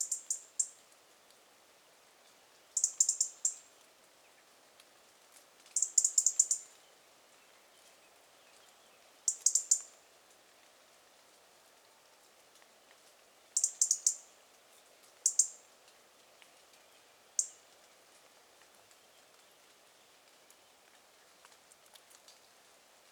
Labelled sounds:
European Robin (Erithacus rubecula)
- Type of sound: call